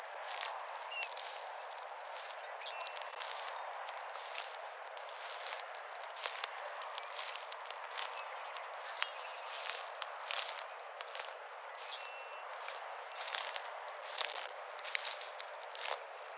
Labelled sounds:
American Black Duck (Anas rubripes)
- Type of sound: call
- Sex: male
- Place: Sandy Hook, Monmouth Co., NJ, United States
- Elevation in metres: 0
- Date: 2021-03-12 07:30
- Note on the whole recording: Bay